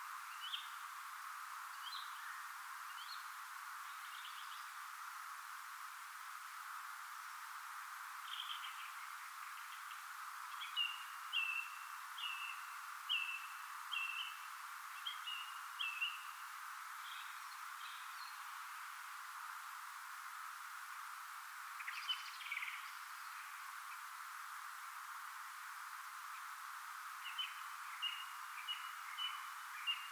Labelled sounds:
Song Thrush (Turdus philomelos)
- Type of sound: song